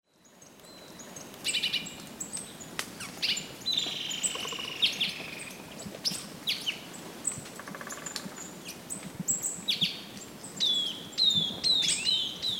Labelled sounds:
Thick-billed Euphonia (Euphonia laniirostris)
- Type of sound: call, song
- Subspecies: hypoxantha
- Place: Reserva Natural La Ceiba (Zapotillo - Loja) Cabeza de Toro, Ecuador
- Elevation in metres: 460
- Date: 2014-09-02 06:30